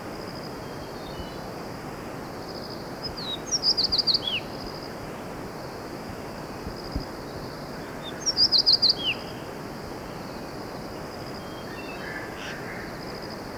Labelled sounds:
Grey Bush Chat (Saxicola ferreus)
- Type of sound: song